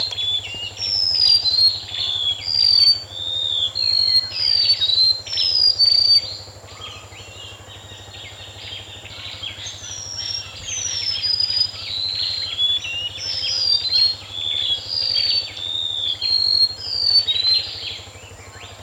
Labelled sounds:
Golden-bellied Gerygone (Gerygone sulphurea)
- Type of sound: song
- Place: Peninsular Malaysia (near Kuala Selangor), Selangor, Malaysia
- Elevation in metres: 10
- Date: 1984-04-23 10:15
- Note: One at edge of mangroves